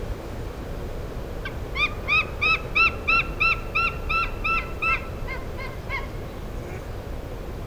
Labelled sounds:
White-tailed Eagle (Haliaeetus albicilla)
- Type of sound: call
- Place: Landkreis Vorpommern-Greifswald (near Bugewitz), Mecklenburg-Vorpommern, Germany
- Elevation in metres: 0
- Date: 2020-07-13 12:00